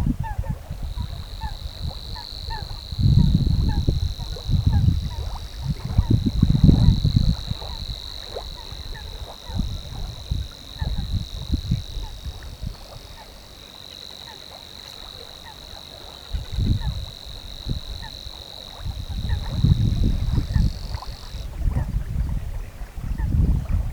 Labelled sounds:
Savi's Warbler (Locustella luscinioides)
- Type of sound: song